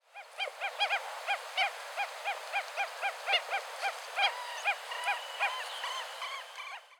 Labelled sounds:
White-backed Stilt (Himantopus melanurus)
- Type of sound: alarm call
- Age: adult
- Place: Puente Negro - Lampa, Chile
- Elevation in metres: 480
- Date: 2011-09-11 14:00
- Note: _DSC2778 - Perrito - Puente Negro 2011.wav